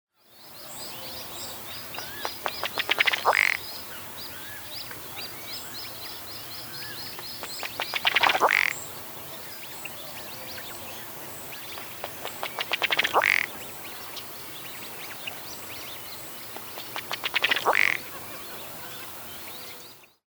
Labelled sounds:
Ruddy Duck (Oxyura jamaicensis)
- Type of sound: bubble display
- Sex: male
- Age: adult
- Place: Otay Lakes, San Diego Co., California, United States
- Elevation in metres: 140
- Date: 2021-07-18 07:33